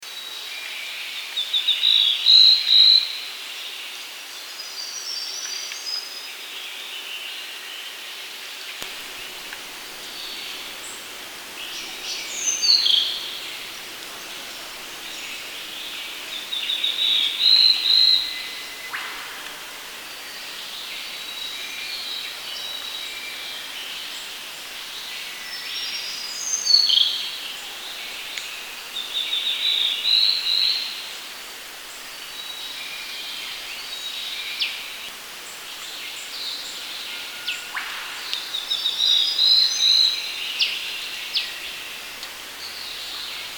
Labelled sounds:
Rose Robin (Petroica rosea)
- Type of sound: song
- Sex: male
- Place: Toolangi, Murrindindi Shire, Victoria, Australia
- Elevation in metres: 900
- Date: 2015-10-13 09:27